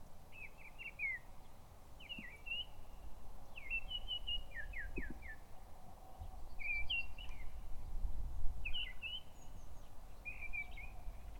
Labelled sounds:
Mistle Thrush (Turdus viscivorus)
- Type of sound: song
- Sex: male
- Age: adult
- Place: Hranice, Přerov, Olomoucký kraj, Czech Republic
- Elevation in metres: 260
- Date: 2023-03-05 07:30